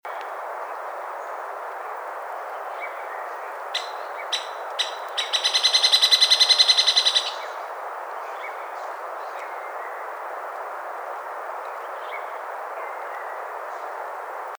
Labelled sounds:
Crimson-breasted Woodpecker (Dryobates cathpharius)
- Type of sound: song
- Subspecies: cathpharius
- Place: Mishmi Hills nr Muyudia Pass, Arunachal Pradesh, India
- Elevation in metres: 2650
- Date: 2013-04-08 16:12